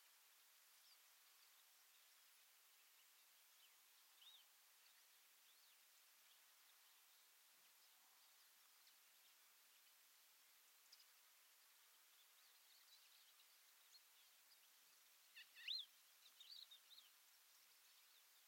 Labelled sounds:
Thekla's Lark (Galerida theklae)